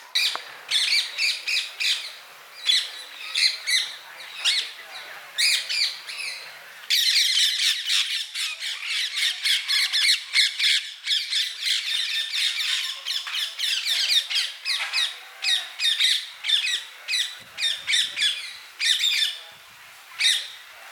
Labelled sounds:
Rose-ringed Parakeet (Psittacula krameri)
- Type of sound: call
- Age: adult
- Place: Jalore (near Takhtpura), Jodhpur Division, Rajasthan, India
- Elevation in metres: 220
- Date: 2023-01-30 08:30